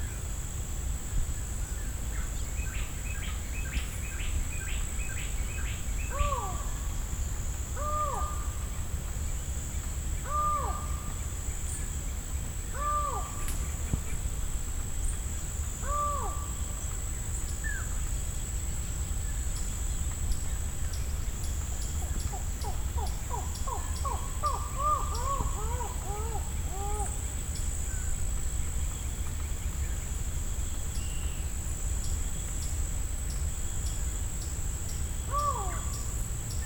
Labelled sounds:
Collared Forest Falcon (Micrastur semitorquatus)
- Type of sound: song